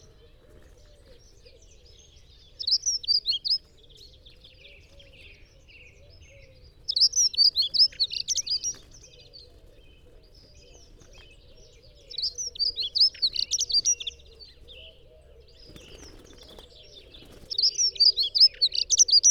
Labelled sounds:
Dunnock (Prunella modularis)
- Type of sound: song
- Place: Ryedale District (near Helperthorpe), North Yorkshire, England, United Kingdom
- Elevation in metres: 80
- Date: 2017-03-02 06:44